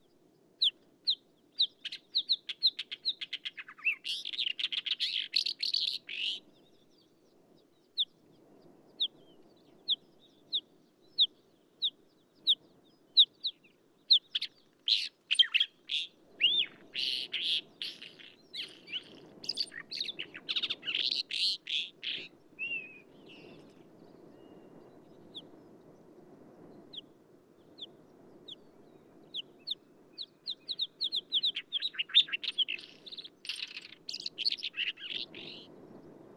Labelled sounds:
Isabelline Wheatear (Oenanthe isabellina)